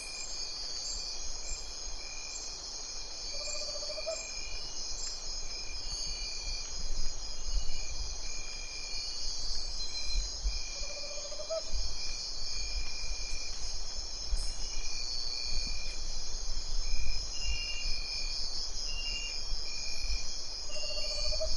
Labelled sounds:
Tropical Screech Owl (Megascops choliba)
- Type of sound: song